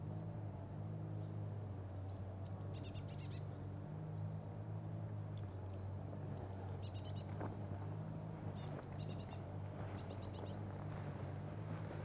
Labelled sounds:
Eurasian Blue Tit (Cyanistes caeruleus)
- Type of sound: call
- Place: Stil's'ko, Mykolaivs'kyi district, Lviv Oblast, Ukraine
- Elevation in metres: 320
- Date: 2023-09-06 10:00